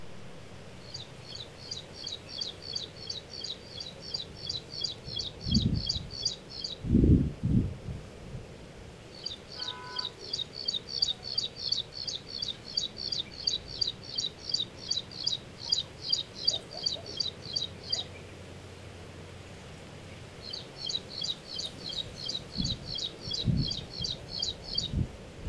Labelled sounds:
Delicate Prinia (Prinia lepida)
- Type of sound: song
- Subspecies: lepida
- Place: Al Jubail, Jubail, Eastern Province, Saudi Arabia
- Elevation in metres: 20
- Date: 2021-12-31 07:30